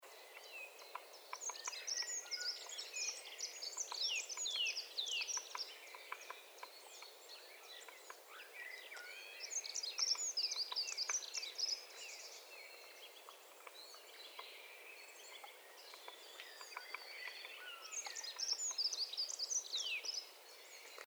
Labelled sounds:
Dunnock (Prunella modularis)
- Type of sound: song
- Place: Naturpark Stromberg-Heuchelberg, Baden-Württemberg, Germany
- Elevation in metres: 400
- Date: 2014-03-23